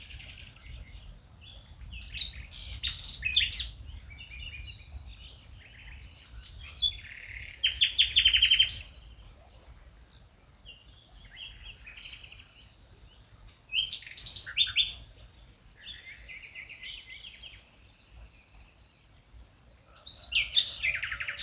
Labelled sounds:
Common Nightingale (Luscinia megarhynchos)
- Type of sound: song
- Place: Santa Cruz (near Almodôvar), Almodôvar, Beja, Portugal
- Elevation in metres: 240
- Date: 2022-04-09 07:00